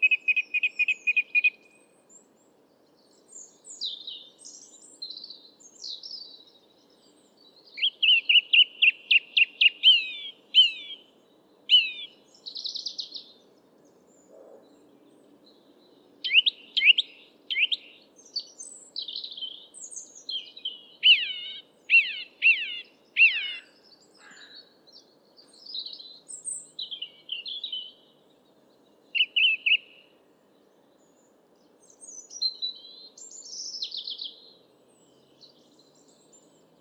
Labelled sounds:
Song Thrush (Turdus philomelos)
- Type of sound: song